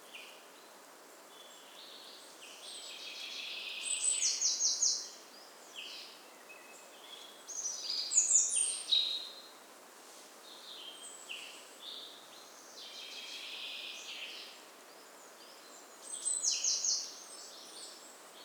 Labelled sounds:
Eurasian Blue Tit (Cyanistes caeruleus)
- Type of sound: song